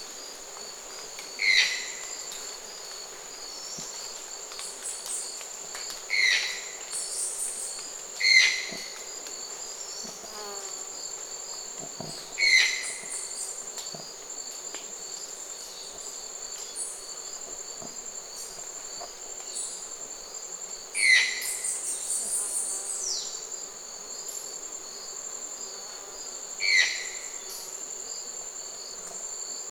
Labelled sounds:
Channel-billed Toucan (Ramphastos vitellinus)